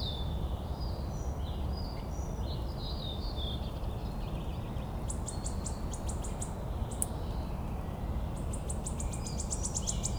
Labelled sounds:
Wood Warbler (Phylloscopus sibilatrix)
- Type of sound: song